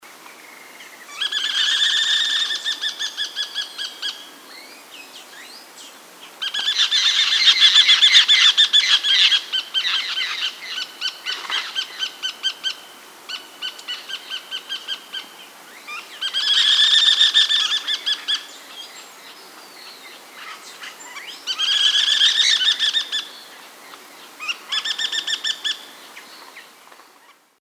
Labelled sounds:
White-eared Parakeet (Pyrrhura leucotis)
- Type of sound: call
- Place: Reserva Biológica de Sooretama, ES, Brazil
- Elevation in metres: 60
- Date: 1999-04-27 08:10
- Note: Lowland forest. Flock of 8-12 birds vocalizing while perched in the canopy